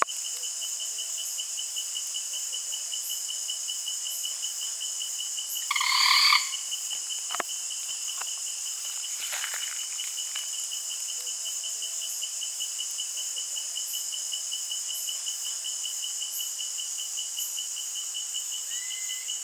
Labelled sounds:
Rufous-sided Broadbill (Smithornis rufolateralis)
- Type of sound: call, display call
- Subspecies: rufolateralis
- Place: Ankasa Game Reserve, Ghana
- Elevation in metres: 80
- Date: 2018-04-28 10:30